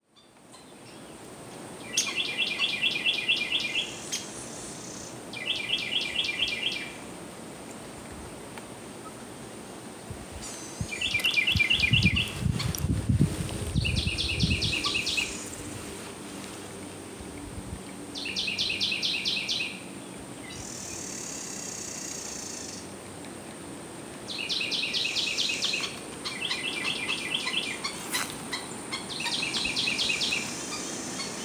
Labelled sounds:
Carolina Wren (Thryothorus ludovicianus)
- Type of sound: call, song
- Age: adult
- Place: Santa Ana National Wildlife Refuge, Texas, United States
- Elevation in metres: 30
- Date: 2022-02-23 7:54
- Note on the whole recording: natural vocialization from two birds